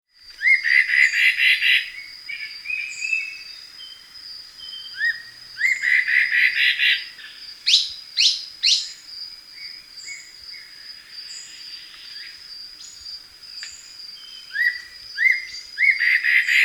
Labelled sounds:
Pearly Antshrike (Megastictus margaritatus)
- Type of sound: call, song
- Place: Allpahuayo - Mishana Reserve, Loreto, Peru
- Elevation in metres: 120
- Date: 2010-07-21 06:00